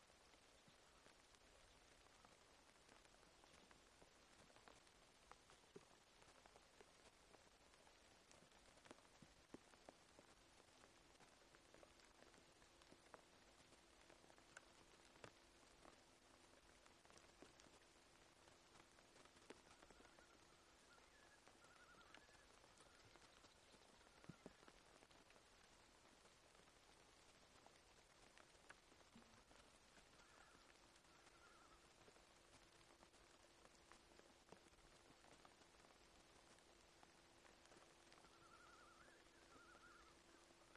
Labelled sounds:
Common Loon (Gavia immer)
- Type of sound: call